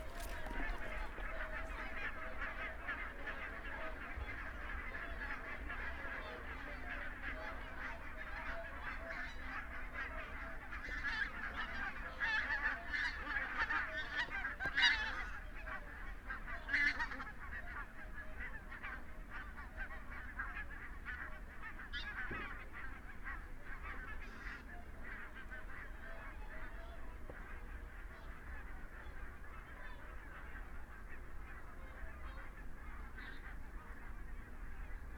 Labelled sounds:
Pink-footed Goose (Anser brachyrhynchus)
- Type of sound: call, flight call
- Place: Caerlaverock WWT, Dumfriesshire, Scotland, United Kingdom
- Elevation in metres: 10
- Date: 2022-01-31 07:45